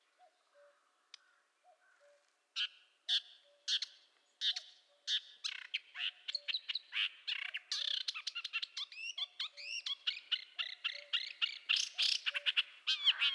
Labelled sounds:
Thick-billed Warbler (Arundinax aedon)
- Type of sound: song
- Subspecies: rufescens
- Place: Tunkinsky District, Buryatiya Republits, Russian Federation
- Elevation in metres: 700
- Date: 2013-06-08 08:30
- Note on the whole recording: Open birch woodland with light understorey. Normalised, 8dB NR, 12dB HP 800Hz